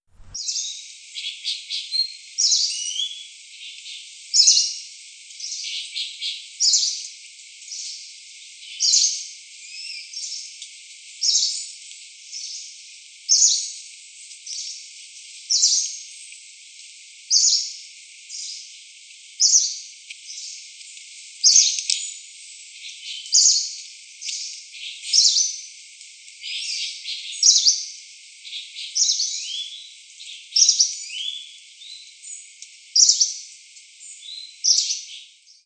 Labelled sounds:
Green Warbler (Phylloscopus nitidus)
- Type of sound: call
- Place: Ernakulam, Kerala, India
- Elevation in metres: 120
- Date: 2020-02-09 09:30